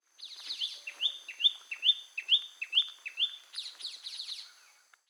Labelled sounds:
Common Tailorbird (Orthotomus sutorius)
- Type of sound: subsong
- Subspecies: maculicollis
- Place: Sungai Tahan near Bumbun Cegar Anjing, Taman Negara, Jerantut, Pahang, Malaysia
- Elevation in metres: 90
- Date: 2023-08-27 08:00